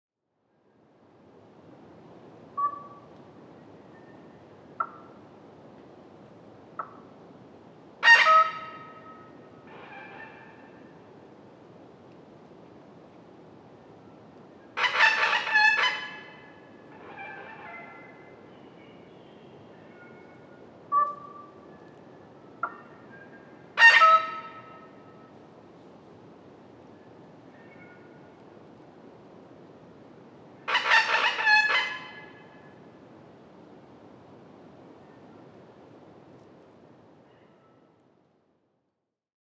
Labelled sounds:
Black Currawong (Strepera fuliginosa)
- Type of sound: song
- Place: Nietta, Central Coast Council, Tasmania, Australia
- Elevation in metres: 500
- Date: 2020-11-23 20:00